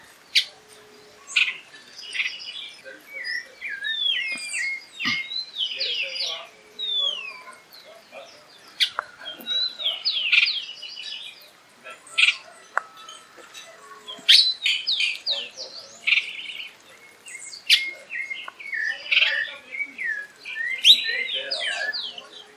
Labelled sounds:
Pale Baywing (Agelaioides fringillarius)
- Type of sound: call, song
- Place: Euclides da Cunha, Bahia, Brazil
- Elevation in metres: 550
- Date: 2022-01-09 12:25